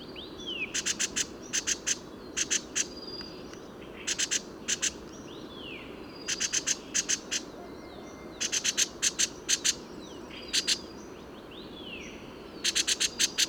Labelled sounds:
Green-backed Tit (Parus monticolus)
- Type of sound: call